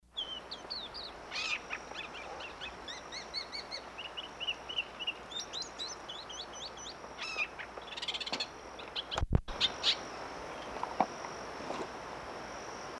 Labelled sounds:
Great Woodswallow (Artamus maximus)
- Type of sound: song
- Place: "Ambua Lodge" area, Southern Highlands Province, Papua New Guinea
- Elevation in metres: 2080
- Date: 1999-08-06 12:00
- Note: Reference: 1999: 1:22:27-1:22:39